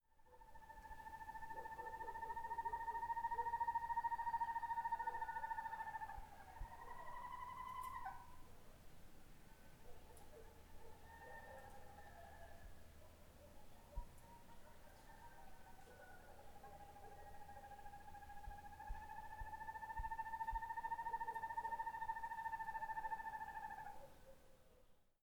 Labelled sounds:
Asian Barred Owlet (Glaucidium cuculoides)
- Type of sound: song
- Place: Tura, West Garo Hills, Meghalaya, India
- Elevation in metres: 220
- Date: 2020-02-07 19:30
- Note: Sal forest